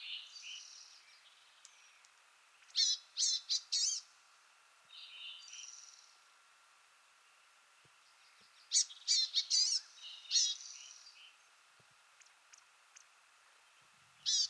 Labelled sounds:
Blue-grey Gnatcatcher (Polioptila caerulea)